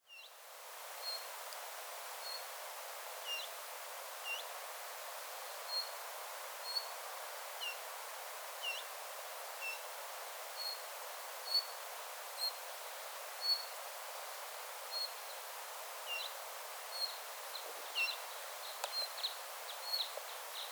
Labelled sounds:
Common Chiffchaff (Phylloscopus collybita)
- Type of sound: call
- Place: Altıparmak Köyü, Yusufeli, Artvin, Turkey
- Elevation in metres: 1500
- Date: 2009-08-23 17:00
- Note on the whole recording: A tricky bird... ID is not 100% certain. I eliminated Phylloscopus sindianus because of too low-pitched call (P. sindianus seems to be closer to 5k, here we are around 4.4k) and too flat, not down slured at the end. Nevertheless Fernand Deroussen's XC139517 from Georgia is flat too, but still, higher pitched and the song in XC139516 is P. sindianus-like. High-pass filter (1500Hz, 6dB; 500Hz, 48dB)